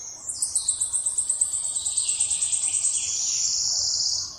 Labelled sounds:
Wood Warbler (Phylloscopus sibilatrix)
- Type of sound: song
- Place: Böblingen (near Leonberg), Stuttgart, Baden-Württemberg, Germany
- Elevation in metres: 480
- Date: 2022-05-15 13:38